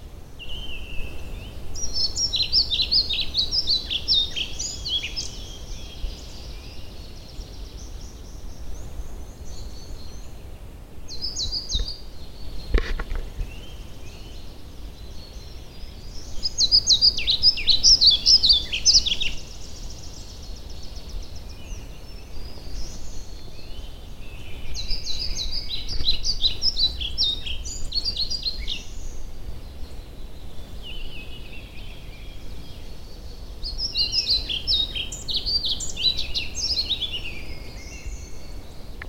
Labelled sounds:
European Pied Flycatcher (Ficedula hypoleuca)
- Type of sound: song